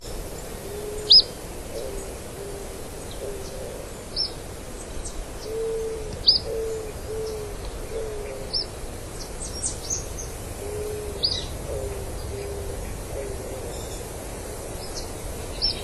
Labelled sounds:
Scarlet Flycatcher (Pyrocephalus rubinus)
- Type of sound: song
- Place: Arroyo Mataojo -Salto, Uruguay
- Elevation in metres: 140
- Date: 2012-12-12 17:00